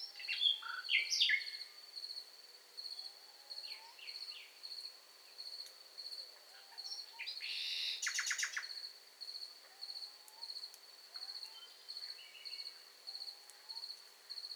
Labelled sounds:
Common Nightingale (Luscinia megarhynchos)